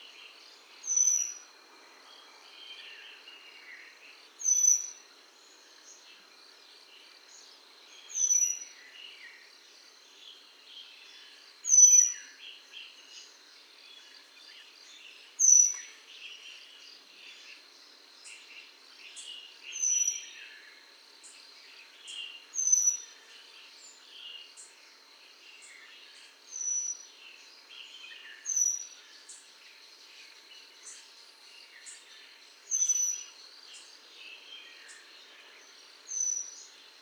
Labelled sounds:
Blue Whistling Thrush (Myophonus caeruleus)
- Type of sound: call
- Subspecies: caeruleus
- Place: Pak Sha O, Sai Kung District, New Territories, Hong Kong, China
- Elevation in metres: 70
- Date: 2013-12-14 08:00
- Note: Riparian evergreen secondary broadleaf woodland. Normalised, 8dB NR, 12dB HP 500Hz